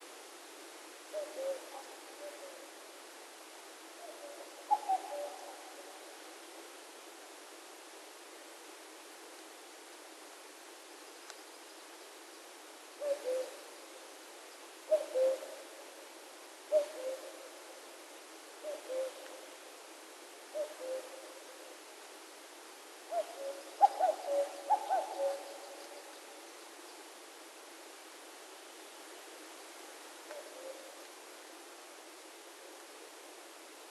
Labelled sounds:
Common Cuckoo (Cuculus canorus)
- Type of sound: song
- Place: East of awo-Senioren Haunstetten - near Augsburg, Germany
- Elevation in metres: 500
- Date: 2015-06-14 07:00
- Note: in mixed forest --- sound was trapped